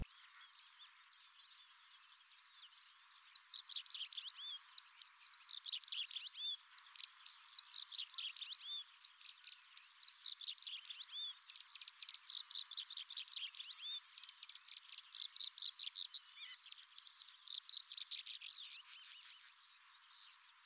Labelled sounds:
Archer's Lark (Heteromirafra archeri)
- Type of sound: song
- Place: Jijiga, Somali, Ethiopia
- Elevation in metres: 1800
- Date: 2011-05-09 12:00
- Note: Song given during display flight. Please see full details in paper under review in Journal of Ornithology; full citation will be provided on publication. Recording has been amplified and filtered from low-frequency noise in Raven Pro